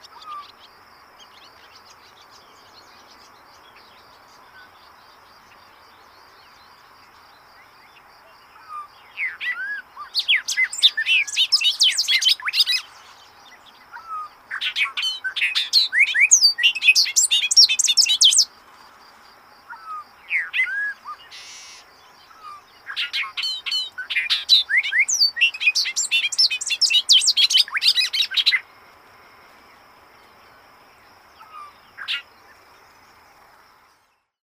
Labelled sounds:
Bobolink (Dolichonyx oryzivorus)